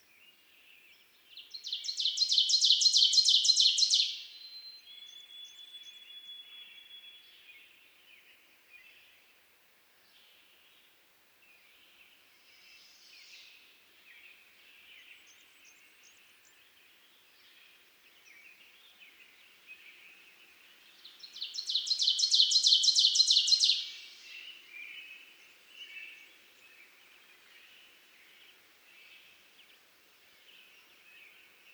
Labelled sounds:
Ovenbird (Seiurus aurocapilla)
- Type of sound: song